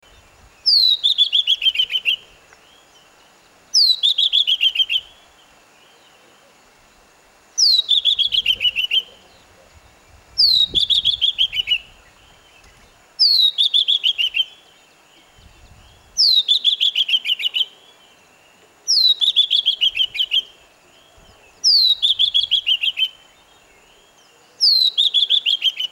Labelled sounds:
White-browed Scrub Robin (Cercotrichas leucophrys)
- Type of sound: song
- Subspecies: ovamboensis
- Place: Tutume, Central, Botswana
- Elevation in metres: 900
- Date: 2007-01-07 07:30
- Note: Singing from the top of a tree